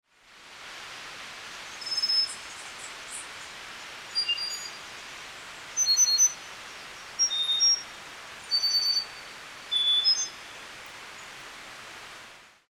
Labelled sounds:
Andean Solitaire (Myadestes ralloides)
- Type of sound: song
- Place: Cock-of-the-Rock Lodge, San Pedro, Pilcopata Road, Dpto. Cusco, Peru
- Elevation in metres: 1400
- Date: 2016-12-24